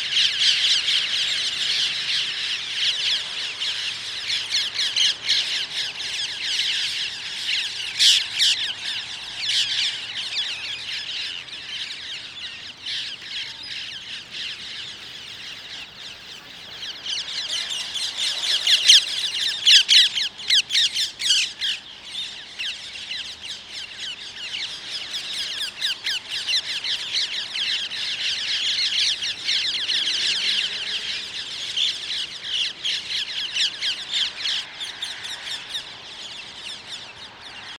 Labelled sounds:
Rose-ringed Parakeet (Psittacula krameri)
- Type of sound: call